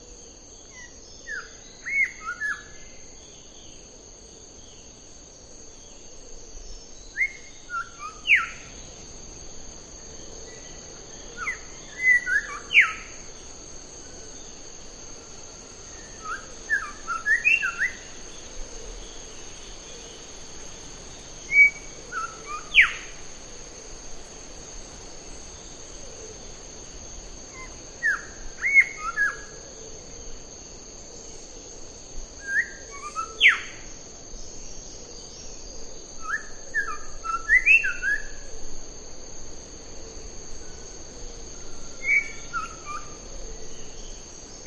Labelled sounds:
Louisiade Whistler (Pachycephala collaris)
- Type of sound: song
- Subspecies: collaris
- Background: Louisiade White Eye (Zosterops griseotinctus)
- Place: Panamoti Island (Bonvouloir Islands), Papua New Guinea
- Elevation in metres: 3
- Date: 2011-10-08